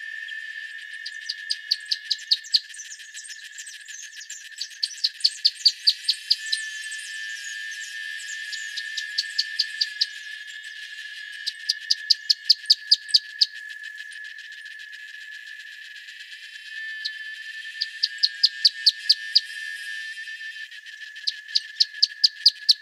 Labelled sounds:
Bolivian Earthcreeper (Tarphonomus harterti)